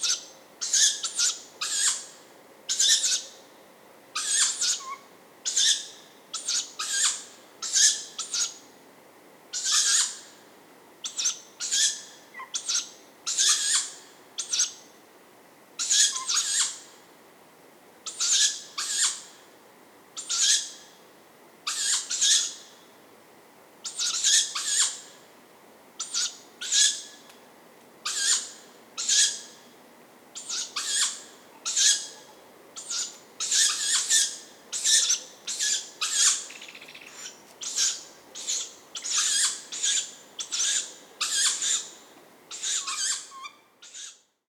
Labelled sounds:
Tawny Owl (Strix aluco)